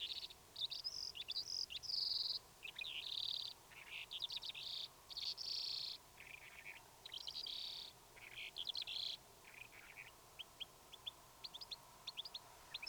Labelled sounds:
Calandra Lark (Melanocorypha calandra)
- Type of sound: song